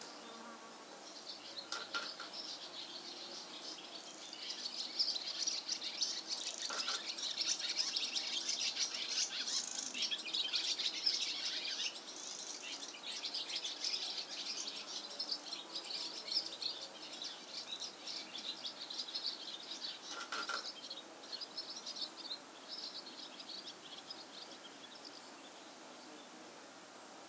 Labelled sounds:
Barn Swallow (Hirundo rustica)
- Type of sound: song
- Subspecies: rustica
- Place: Knott End-on-Sea, Fylde, Lancashire, England, United Kingdom
- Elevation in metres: 0
- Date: 2019-07-14 11:41